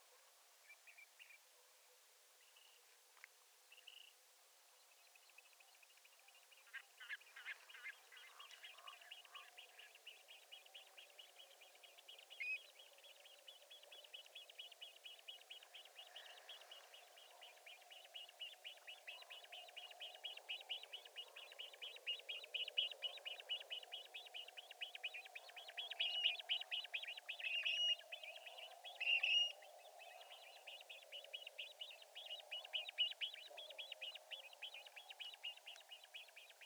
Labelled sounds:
Clark's Grebe (Aechmophorus clarkii)
- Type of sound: call